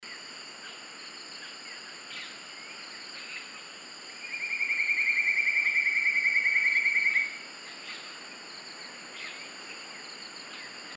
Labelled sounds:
Blyth's Paradise Flycatcher (Terpsiphone affinis)
- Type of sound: song
- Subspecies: procera
- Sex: male
- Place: Simeulue Timur, Kabupaten Simeulue, Aceh, Indonesia
- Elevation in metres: 20
- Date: 2019-09-02 07:33